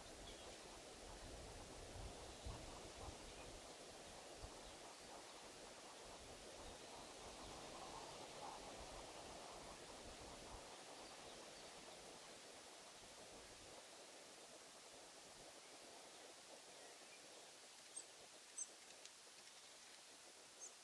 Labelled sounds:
Semicollared Flycatcher (Ficedula semitorquata)